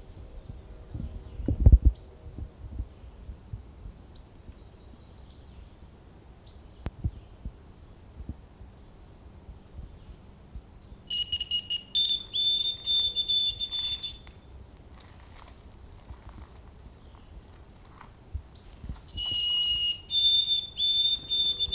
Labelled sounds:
White-throated Sparrow (Zonotrichia albicollis)
- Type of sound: song